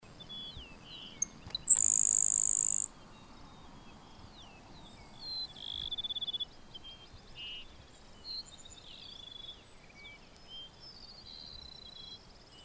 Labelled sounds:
Grasshopper Sparrow (Ammodramus savannarum)
- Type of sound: song
- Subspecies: ammolegus
- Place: Las Cienegas National Conservation Area, Arizona, United States
- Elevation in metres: 1400
- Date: 2011-08-19 06:35
- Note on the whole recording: Individual No 1